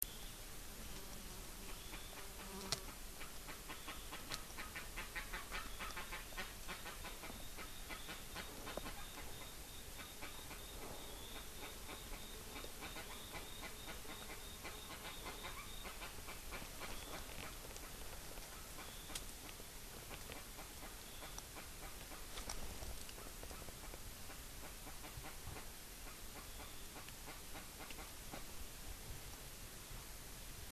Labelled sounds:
Andean Guan (Penelope montagnii)
- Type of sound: song
- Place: Alto Cantagallos, San Vicente, Yariguies, Santander, 06°49’N, 73°22, Colombia
- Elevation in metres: 2400